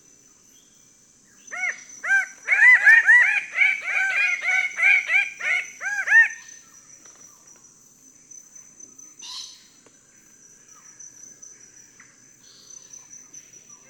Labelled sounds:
Red Bird-of-paradise (Paradisaea rubra)
- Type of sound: song